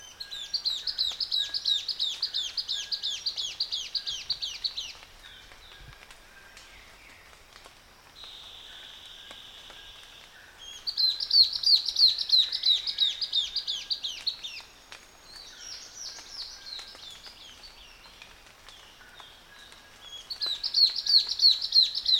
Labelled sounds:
Spot-backed Antbird (Hylophylax naevius)
- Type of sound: song
- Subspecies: ochraceus
- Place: Canaã dos Carajás, State of Pará, Brazil
- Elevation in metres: 550
- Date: 2023-04-15 07:30